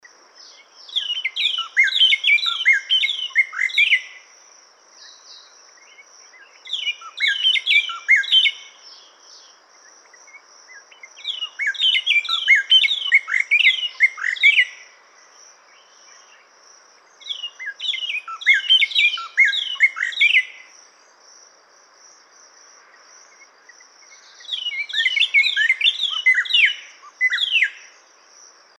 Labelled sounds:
White-browed Robin-Chat (Cossypha heuglini)
- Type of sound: song
- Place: Mutanda Falls, Northwestern Province, Zambia
- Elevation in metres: 1300
- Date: 2021-12-14